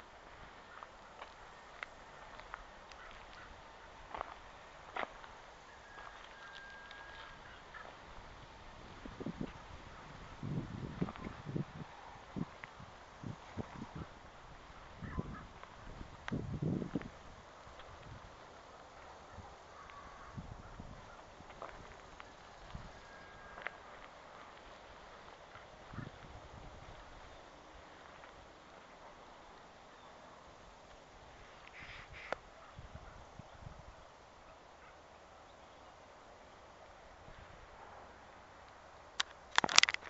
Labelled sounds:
Northern Raven (Corvus corax)
- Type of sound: song